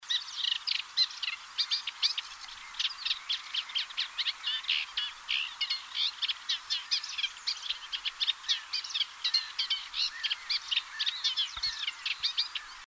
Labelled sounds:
Eurasian Reed Warbler (Acrocephalus scirpaceus)
- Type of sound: song
- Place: Echinger Stausee, Lower Bavaria, Bavaria, Germany
- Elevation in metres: 400
- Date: 2017-05-03 10:00